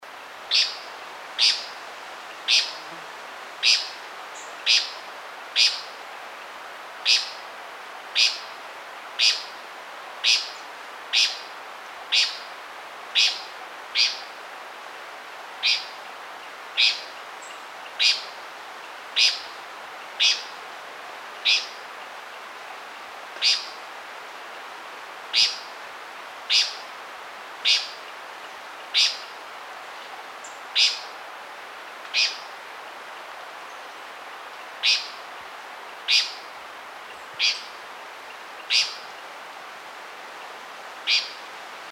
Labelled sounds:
Pale-browed Treehunter (Cichlocolaptes leucophrus)
- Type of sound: call
- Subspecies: holti
- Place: Serra da Bocaina. Bananal, Brazil
- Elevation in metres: 1450
- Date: 2003-06-29 12:30